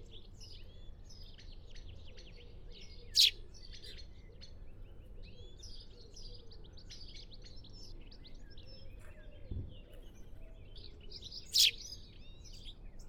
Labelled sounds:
Eurasian Tree Sparrow (Passer montanus)
- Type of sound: call